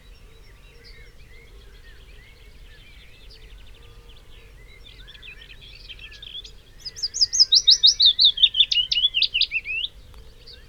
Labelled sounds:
Willow Warbler (Phylloscopus trochilus)
- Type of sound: song